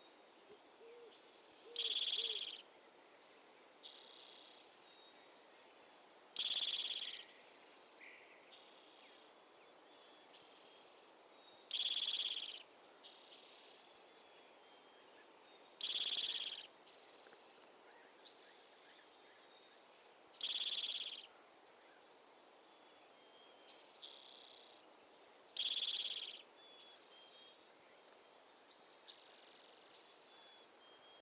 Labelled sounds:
Spotted Towhee (Pipilo maculatus)
- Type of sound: song